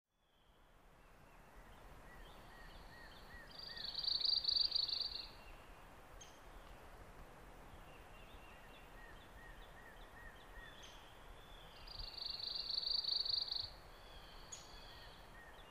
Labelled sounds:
Pine Warbler (Setophaga pinus)
- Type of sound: song
- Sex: male
- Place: Bankhead National Forest, Brushy Creek, Lawrence County, Alabama, United States
- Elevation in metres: 220
- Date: 2017-04-09 07:30
- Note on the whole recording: No modification. This is the same bird as XC363657 singing a different type song